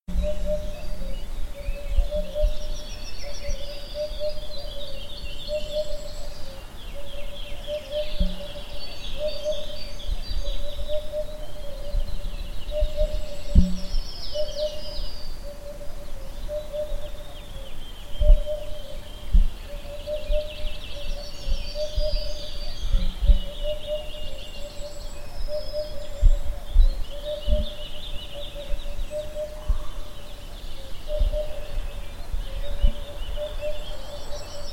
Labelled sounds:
Eurasian Hoopoe (Upupa epops)
- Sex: male
- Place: Gmina Twardogóra (near Olszówka), oleśnicki, Województwo dolnośląskie, Poland
- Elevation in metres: 140
- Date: 2017-06-02 05:00
- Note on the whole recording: Conversation of ca. 5 males. Classic filtering